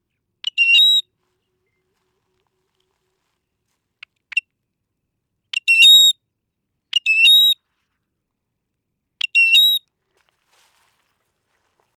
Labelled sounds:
American Golden Plover (Pluvialis dominica)
- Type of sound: call